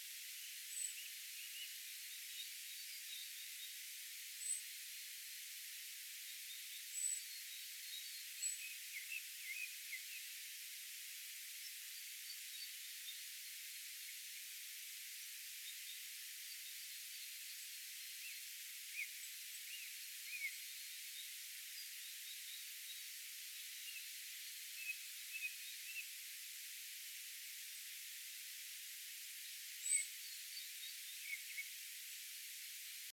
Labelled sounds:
Great Tit (Parus major)
- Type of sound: song